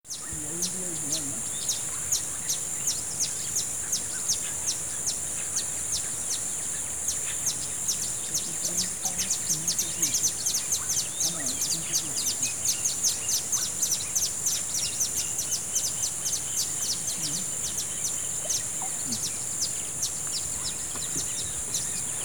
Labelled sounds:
Short-tailed Swift (Chaetura brachyura)
- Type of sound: flight call
- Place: Piamonte, Cauca, Colombia
- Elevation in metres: 240
- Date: 2019-08-21 09:54